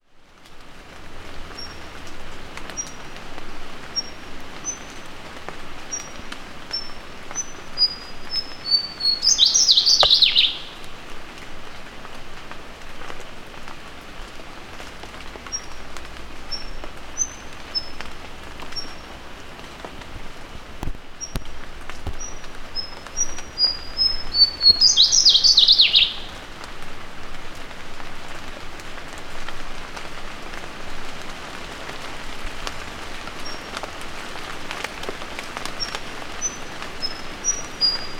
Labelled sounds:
Slaty-bellied Tesia (Tesia olivea)
- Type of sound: song
- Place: KM37.5 Jeep Track, Doi Inthanon National Park, Thailand
- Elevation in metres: 1700
- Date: 2014-07-07 16:45